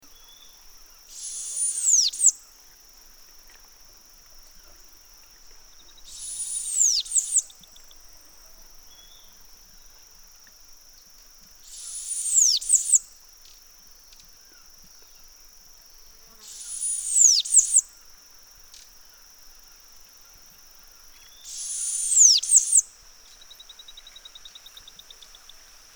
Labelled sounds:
Bananaquit (Coereba flaveola)
- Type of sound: song
- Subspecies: intermedia
- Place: Wildsumaco, 5km NW Guagua Sumaco, Napo, Ecuador
- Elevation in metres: 1300
- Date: 2011-01-26 14:00